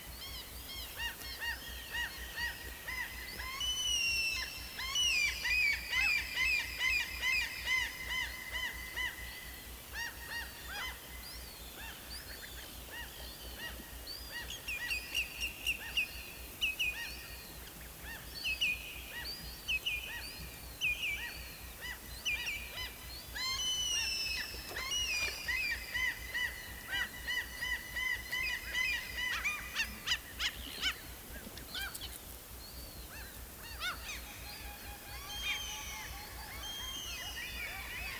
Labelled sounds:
Common Gull (Larus canus)